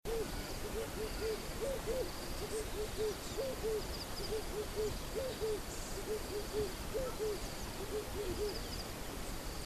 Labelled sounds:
Red-eyed Dove (Streptopelia semitorquata)
- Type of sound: Song
- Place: Caia, Sofala, Mozambique
- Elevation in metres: 30
- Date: 2012-04-25
- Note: In villages and cultivated area